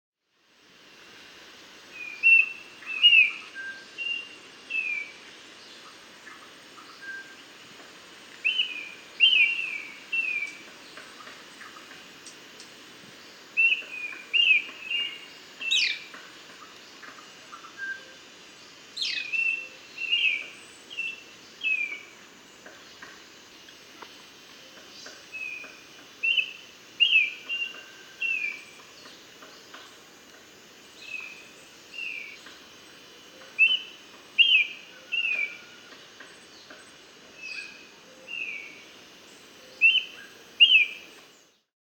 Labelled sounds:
Chestnut-backed Antbird (Poliocrania exsul)
- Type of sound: song
- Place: Achiote road, Panama
- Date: 2015-03-07 08:00